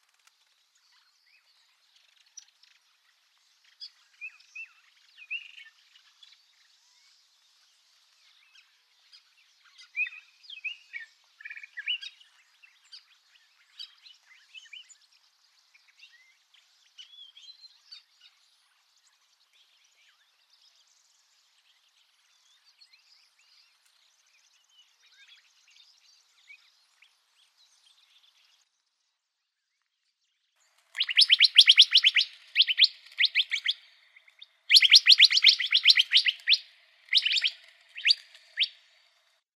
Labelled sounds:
Curve-billed Thrasher (Toxostoma curvirostre)
- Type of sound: call